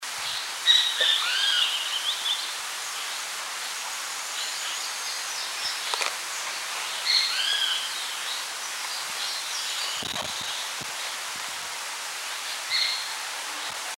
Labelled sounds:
Great Kiskadee (Pitangus sulphuratus)
- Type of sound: song
- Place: Laguna de Pedro Palo, Tenca, Cundinamarca, Colombia
- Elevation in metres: 2150
- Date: 2000-04-15 09:00